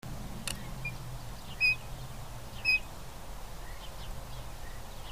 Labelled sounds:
Black-winged Kite (Elanus caeruleus)
- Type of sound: call, flight call
- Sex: female, male
- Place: espartinas, sevilla, andalucía, Spain
- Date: 2017-01-13
- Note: Grabación realizada en una finca de olivar avandonada con una gran población de roedores. Esta zona se encuentra muy cerca del pueblo y la gente va allí a pasear y sacar sus mascotas. los audios se han extraído colocando grabadoras en sus atalayas de cortejo donde la pareja copula y el macho ofrece presas a la hembra